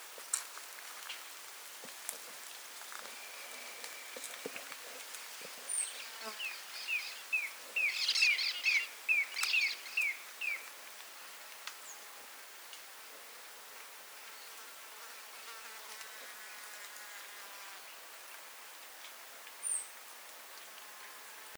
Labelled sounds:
Narrow-billed Antwren (Formicivora iheringi)
- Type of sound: song